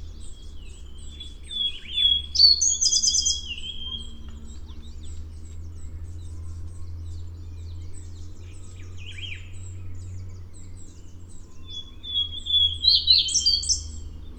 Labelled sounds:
Indian Blue Robin (Larvivora brunnea)
- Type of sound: song